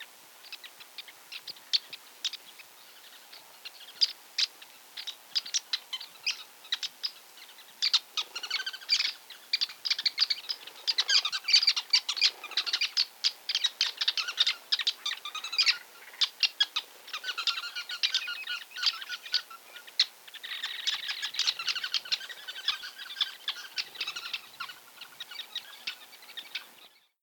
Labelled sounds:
Sociable Weaver (Philetairus socius)